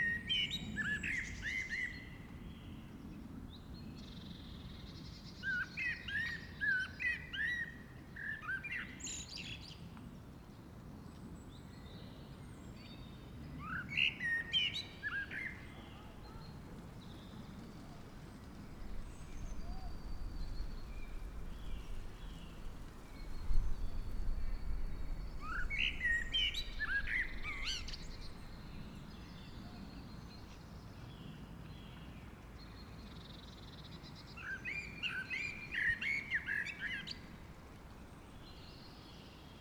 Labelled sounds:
Common Blackbird (Turdus merula)
- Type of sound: song